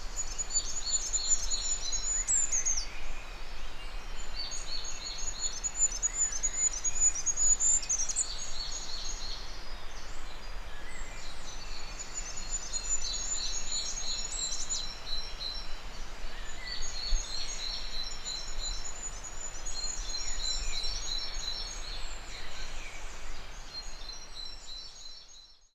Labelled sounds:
Goldcrest (Regulus regulus)
- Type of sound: song